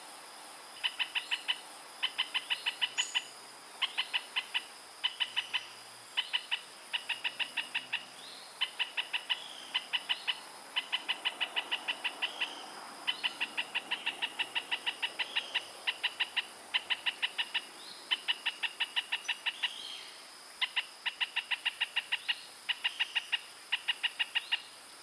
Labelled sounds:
Cabanis's Spinetail (Synallaxis cabanisi)
- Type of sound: call
- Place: Apolo, Franz Tamayo, Departamento de La Paz, Bolivia
- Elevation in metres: 1600
- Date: 2021-12-09 11:56